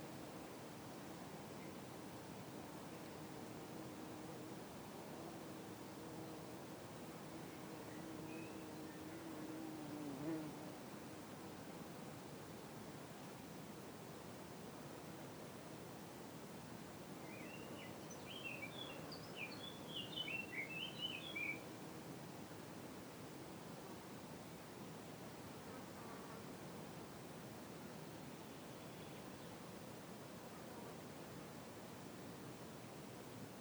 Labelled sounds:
Eurasian Blackcap (Sylvia atricapilla)